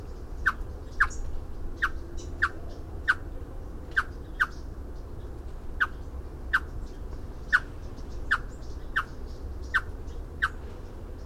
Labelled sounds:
Blue Mockingbird (Melanotis caerulescens)
- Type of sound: alarm call
- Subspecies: caerulescens
- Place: Mx, Distrito Federal, Lomas de Bezares, Calle Colina, Mexico
- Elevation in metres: 2400
- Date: 2015-11-01 08:30